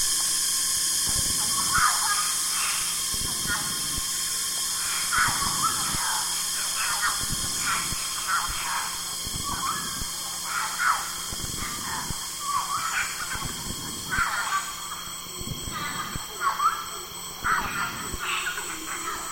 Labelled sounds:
Yellow-faced Myna (Mino dumontii)